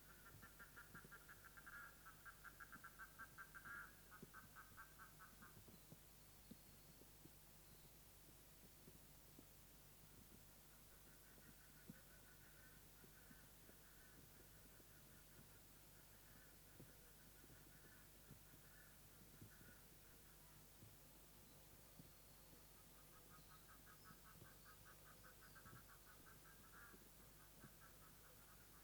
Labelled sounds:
Red-throated Loon (Gavia stellata)
- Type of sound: call